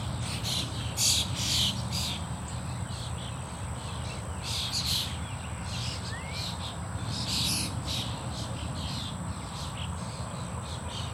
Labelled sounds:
Common Starling (Sturnus vulgaris)
- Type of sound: begging call, call
- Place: 6 (near Bossier City), Bossier Parish, Louisiana, United States
- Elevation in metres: 50
- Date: 2015-05-18 18:27